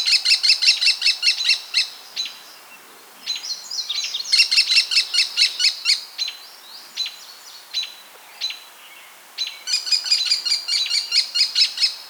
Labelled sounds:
American Kestrel (Falco sparverius)
- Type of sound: call